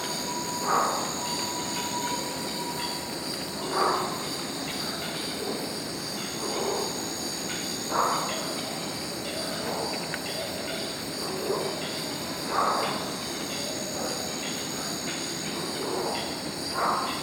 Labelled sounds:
Hylarana mortenseni
- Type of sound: advertisement call